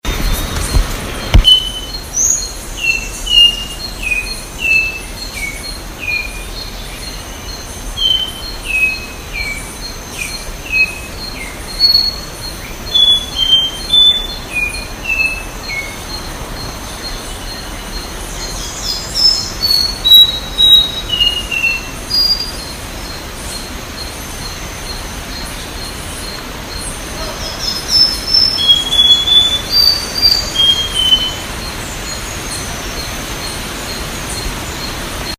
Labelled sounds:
Northern Nightingale-Wren (Microcerculus philomela)
- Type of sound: song
- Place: Arenal Observatory Lodge, Fortuna, Costa Rica
- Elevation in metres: 750
- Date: 2016-07-25 09:00